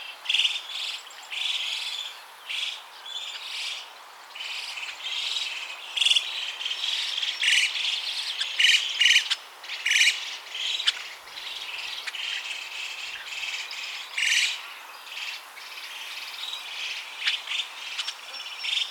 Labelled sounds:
Yellow-headed Blackbird (Xanthocephalus xanthocephalus)
- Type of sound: call